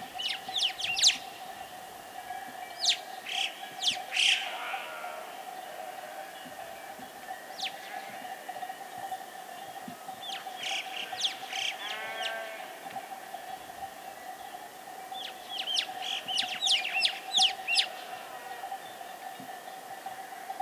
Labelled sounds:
Alpine Chough (Pyrrhocorax graculus)